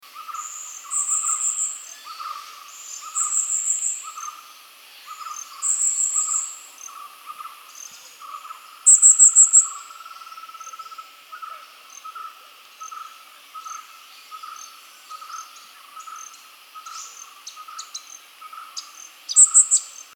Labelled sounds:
Vernal Hanging Parrot (Loriculus vernalis)
- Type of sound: call
- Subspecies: vernalis
- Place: Thattekad Bird Sanctuary--Urulanthanni, Idukki County, Kerala, India
- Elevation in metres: 60
- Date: 2016-02-01 17:28